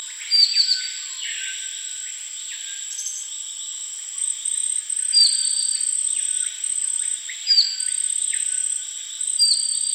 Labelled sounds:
Red-billed Pied Tanager (Lamprospiza melanoleuca)
- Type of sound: call, song
- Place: 'piste Armontabo', piste de Saut Maripa, Saint-Georges, French Guiana
- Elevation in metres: 90
- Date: 2019-01-26 16:00